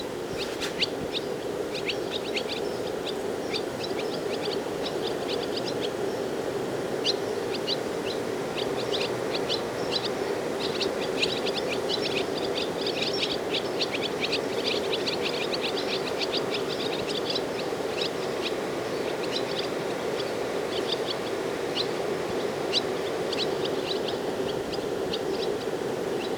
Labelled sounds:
Barn Swallow (Hirundo rustica)
- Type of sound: flight call
- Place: Arrondissement de Gap (near Chorges), Hautes-Alpes, Provence-Alpes-Côte d'Azur, France
- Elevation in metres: 1000
- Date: 2022-08-07 21:00
- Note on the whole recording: Oiseaux en chasse au-dessus des prés et des haies, bruit du vent dans les arbres